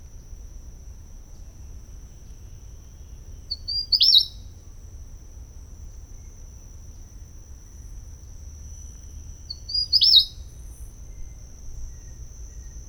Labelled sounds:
Isthmian Wren (Cantorchilus elutus)
- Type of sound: song